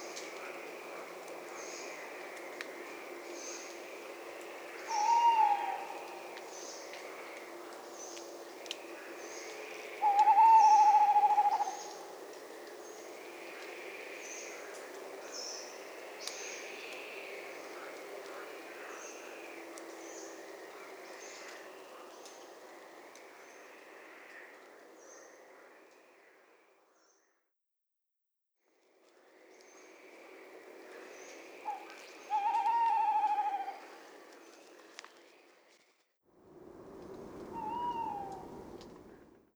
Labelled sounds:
Tawny Owl (Strix aluco)
- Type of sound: song